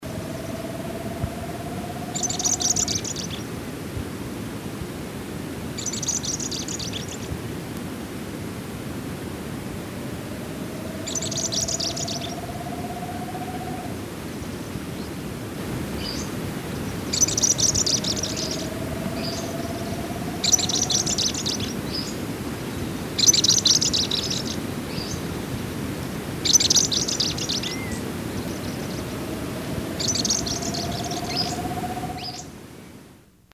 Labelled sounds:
Black Flowerpiercer (Diglossa humeralis)
- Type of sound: song
- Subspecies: aterrima
- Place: Azuay: 5.5 km SW Molleturo, Ecuador
- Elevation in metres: 3250
- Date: 1991-03-03 06:10